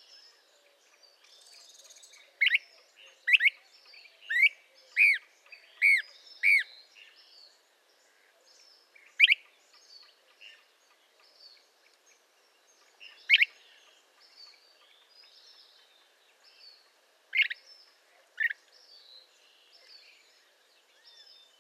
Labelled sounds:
Brown-crested Flycatcher (Myiarchus tyrannulus)